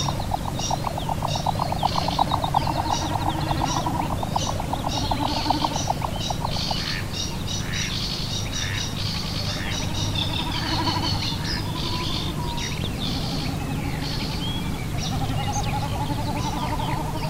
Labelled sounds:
Jack Snipe (Lymnocryptes minimus)
- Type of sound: song